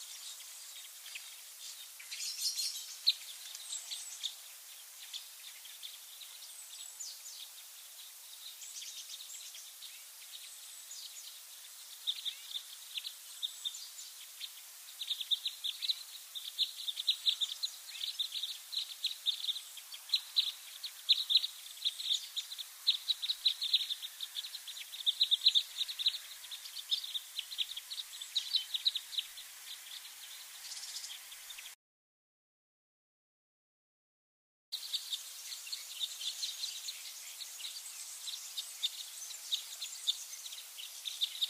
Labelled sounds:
Red Crossbill (Loxia curvirostra)